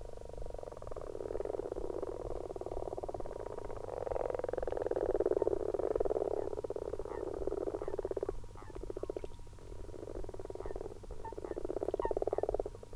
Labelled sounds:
Common Frog (Rana temporaria)
- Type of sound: advertisement call